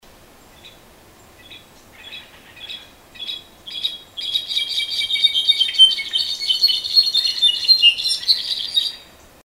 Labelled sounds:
Brown-backed Solitaire (Myadestes occidentalis)
- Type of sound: song
- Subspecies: oberholseri
- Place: Finca El Pilar, San Cristobal El Bajo, Sacatepequez, Guatemala
- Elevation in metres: 1700
- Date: 2013-03-04 08:30
- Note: Singing from the canopy of pine-oak woodland